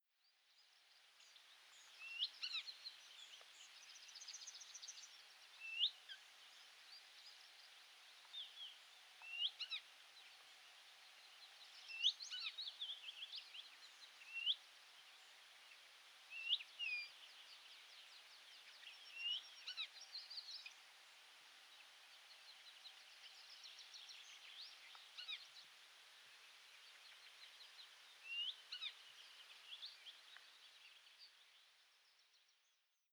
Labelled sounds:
Willow Warbler (Phylloscopus trochilus)
- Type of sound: call
- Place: Emst, Epe, Gelderland, Netherlands
- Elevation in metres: 30
- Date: 2017-06-14 06:35
- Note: I'm referring to the calls at 0:02 0:09 0:12 0:19 and 0:28